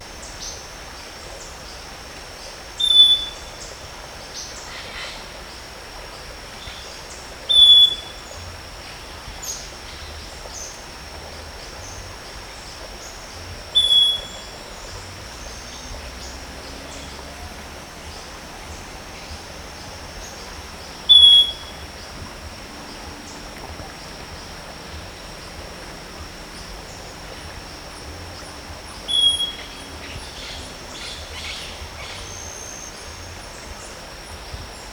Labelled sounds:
Southern Nightingale-Wren (Microcerculus marginatus)
- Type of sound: song
- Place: Hotel Tinamú Birding Nature Reserve, Colombia
- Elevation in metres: 1248
- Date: 2015-01-21 15:53
- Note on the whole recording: Bambu forest mixed with old coffee plantations crossed by a creek